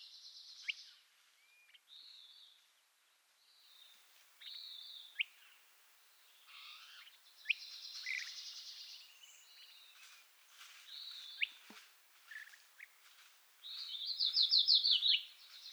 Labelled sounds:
Painted Whitestart (Myioborus pictus)
- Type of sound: song